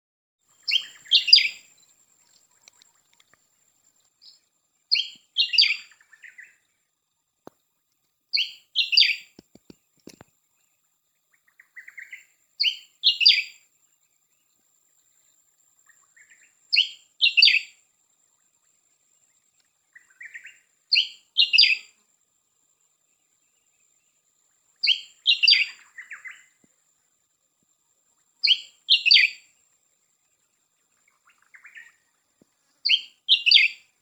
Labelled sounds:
Kretschmer's Longbill (Macrosphenus kretschmeri)
- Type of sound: song
- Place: Quiterajo, Cabo Delgado, Mozambique
- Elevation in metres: 100
- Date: 2014-02-22 09:00
- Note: Bird singing from mid-stratum and canopy of low, dry forest. Very active